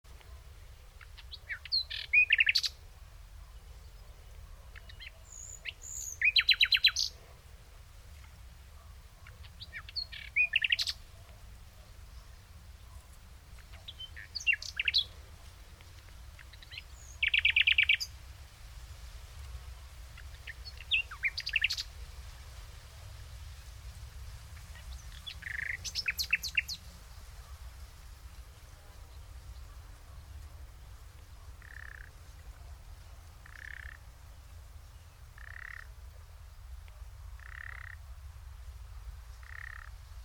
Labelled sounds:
Common Nightingale (Luscinia megarhynchos)
- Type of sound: call, song
- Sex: male
- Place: laguna del rincón, córdoba, andalucía, Spain
- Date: 2017-04-10
- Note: Grabado en el carrizal a la orilla de una laguna. Viento bastante fuerte